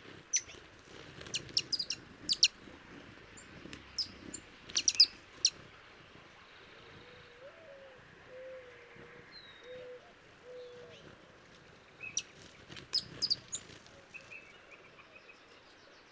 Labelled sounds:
Blue-throated Mountaingem (Lampornis clemenciae)